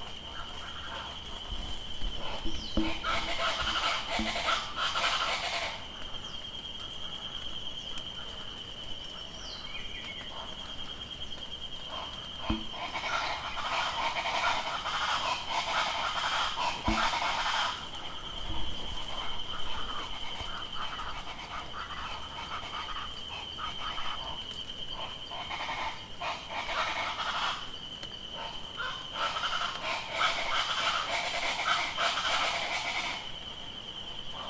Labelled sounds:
Colombian Chachalaca (Ortalis columbiana)
- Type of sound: song